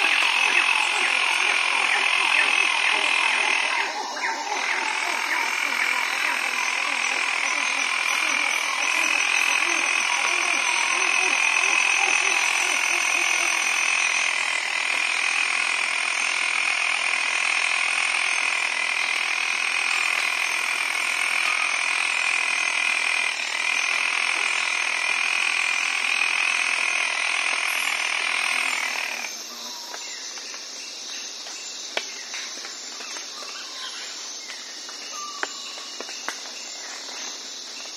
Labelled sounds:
Cinnamon-rumped Foliage-gleaner (Philydor pyrrhodes)
- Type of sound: song